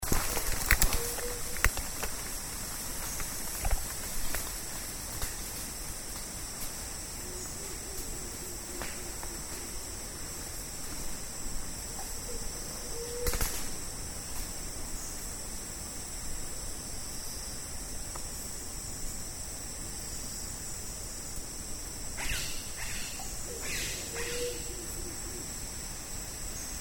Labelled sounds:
Scarlet-breasted Fruit Dove (Ptilinopus bernsteinii)
- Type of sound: song
- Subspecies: bernsteinii
- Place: Foli, Halmahera, Indonesia
- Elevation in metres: 150
- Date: 2011-08-20 17:00
- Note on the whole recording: not seen. ID based on comparison with other recordings